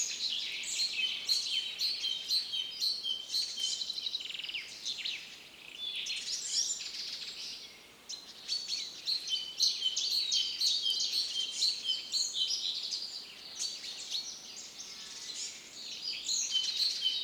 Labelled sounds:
Great Tit (Parus major)
- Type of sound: song